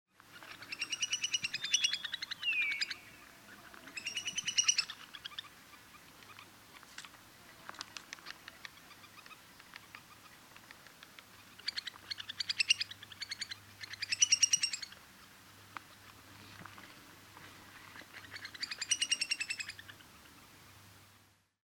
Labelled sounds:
Cardinal Woodpecker (Dendropicos fuscescens)
- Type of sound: call
- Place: Awash National Park, Ethiopia
- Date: 2015-12-05 11:00